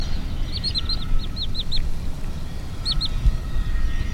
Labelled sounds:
Wood Sandpiper (Tringa glareola)
- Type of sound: call
- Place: Sakumono, Tema Metropolitan, Greater Accra Region, Ghana
- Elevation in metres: 0
- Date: 2016-11-22 11:00